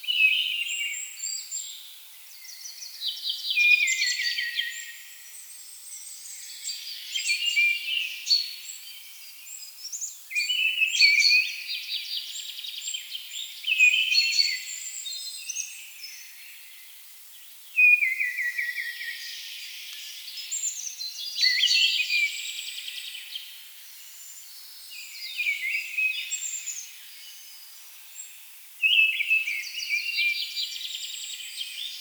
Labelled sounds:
Mistle Thrush (Turdus viscivorus)
- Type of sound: song